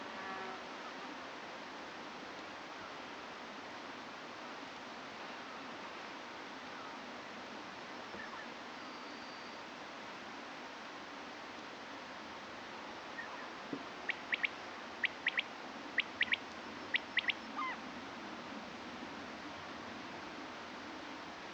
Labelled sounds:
Common Quail (Coturnix coturnix)
- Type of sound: song